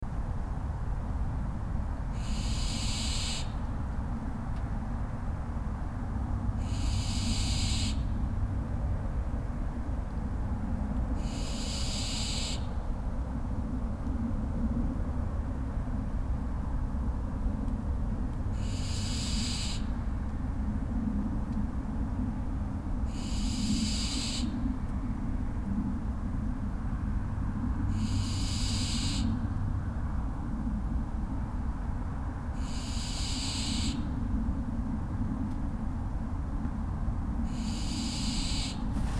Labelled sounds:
Western Barn Owl (Tyto alba)
- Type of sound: song
- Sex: male
- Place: Úherce, Plzeň-North District, Plzeň Region, Czech Republic
- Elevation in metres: 340
- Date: 2015-11-15 19:00